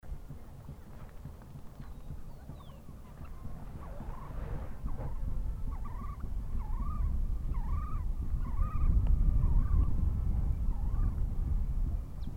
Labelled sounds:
Giant Coot (Fulica gigantea)
- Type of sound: song
- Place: Laguna de Huancar, Abra Pampa, Jujuy, Argentina
- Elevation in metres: 3500
- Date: 2012-02-12 15:00